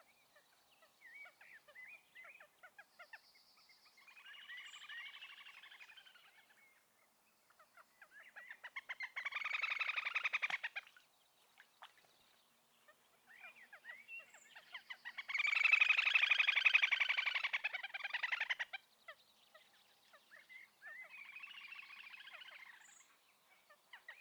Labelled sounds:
Little Grebe (Tachybaptus ruficollis)
- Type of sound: song